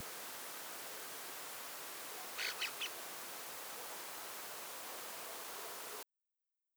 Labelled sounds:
Ring Ouzel (Turdus torquatus)
- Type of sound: nocturnal flight call
- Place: Solsonès (near Solsona), Lleida, Catalunya, Spain
- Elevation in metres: 700
- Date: 2020-10-20 03:30